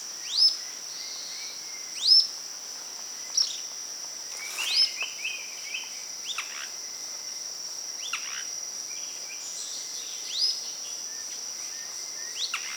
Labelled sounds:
Blue-crowned Manakin (Lepidothrix coronata)
- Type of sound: call, song
- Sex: male
- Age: adult
- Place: Urania, Mitú, Colombia
- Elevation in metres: 170
- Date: 2023-03-03 08:32